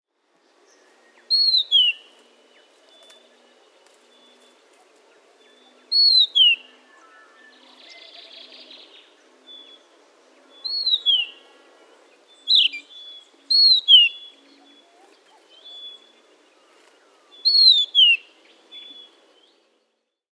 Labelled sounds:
Horsfield's Bronze Cuckoo (Chrysococcyx basalis)
- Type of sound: call, song
- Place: Nombinnie Nature Reserve, New South Wales, Australia
- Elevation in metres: 160
- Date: 2021-10-08 08:00